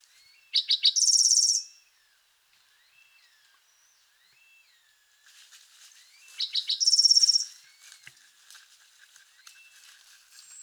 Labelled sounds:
Spotted Towhee (Pipilo maculatus)
- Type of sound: song
- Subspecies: oaxacae
- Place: Santo Tomás Mazaltepec, San Andrés Zautla, Oaxaca, Mexico
- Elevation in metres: 1800
- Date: 2022-07-09 10:39